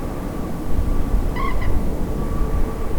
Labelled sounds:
Common Moorhen (Gallinula chloropus)
- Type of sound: call
- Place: Amersfoort, Amersfoort, Utrecht, Netherlands
- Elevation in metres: 10
- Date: 2018-04-07 02:15
- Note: Night recording in garden. Just this one call